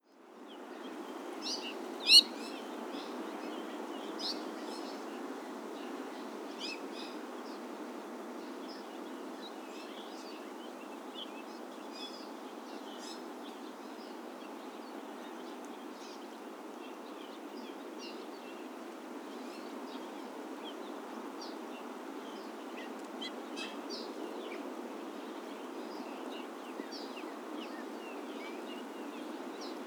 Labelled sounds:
Hawaii Amakihi (Chlorodrepanis virens)
- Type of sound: call
- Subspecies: wilsoni
- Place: Hosmer Grove, Haleakala N. P., Maui, Hawaiian Is., USA, United States
- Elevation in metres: 2000
- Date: 2016-06-14 07:51
- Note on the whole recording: Bird seen in native shrubland on Haleakalā along nature trail at Hosmer Grove Campground